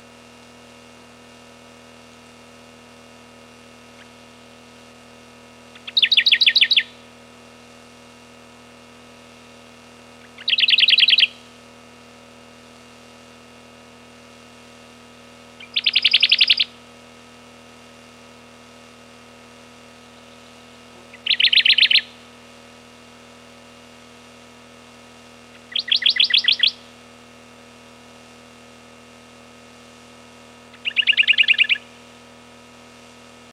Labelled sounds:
Radde's Warbler (Phylloscopus schwarzi)
- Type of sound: song